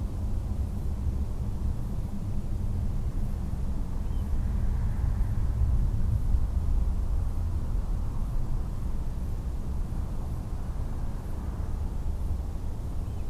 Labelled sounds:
Eurasian Oystercatcher (Haematopus ostralegus)
- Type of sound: nocturnal flight call